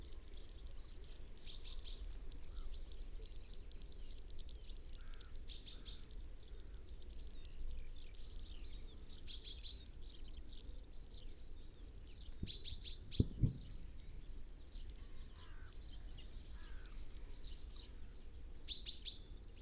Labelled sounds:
Corn Bunting (Emberiza calandra)
- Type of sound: flight call
- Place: Ryedale District (near West Lutton), North Yorkshire, England, United Kingdom
- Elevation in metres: 90
- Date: 2015-03-12 06:59
- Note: Corn bunting flight calls ... not filtered ... parabolic ... corn bunting roost